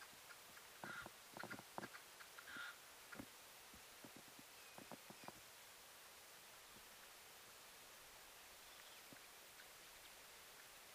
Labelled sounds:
Red-legged Partridge (Alectoris rufa)
- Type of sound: song